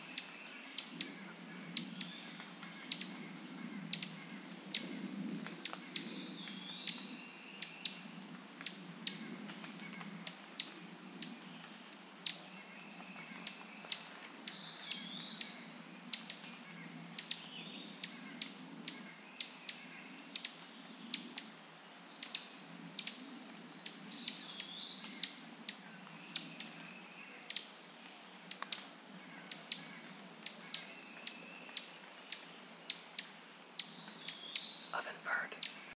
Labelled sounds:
Ovenbird (Seiurus aurocapilla)
- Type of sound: alarm call